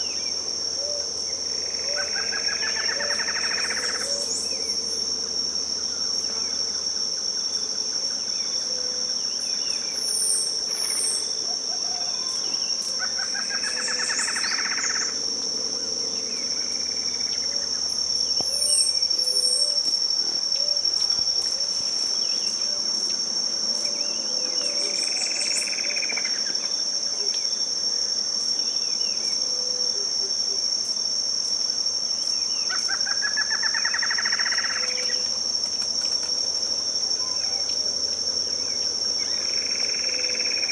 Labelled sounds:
Planalto Slaty Antshrike (Thamnophilus pelzelni)
- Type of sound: song